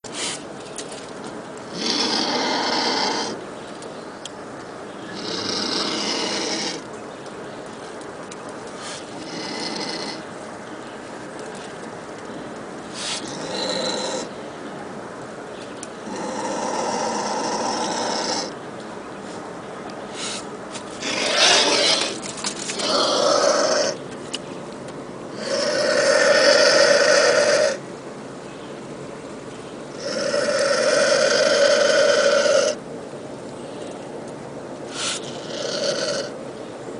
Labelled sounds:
Black Vulture (Coragyps atratus)
- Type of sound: alarm call
- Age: juvenile
- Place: Vidal Ramos, Santa Catarina, Brazil
- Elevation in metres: 800
- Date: 2012-01-03 09:32
- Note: two juveniles